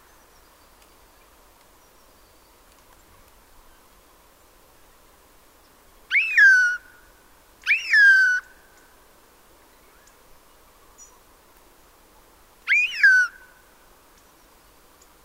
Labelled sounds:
Eurasian Jay (Garrulus glandarius)
- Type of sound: call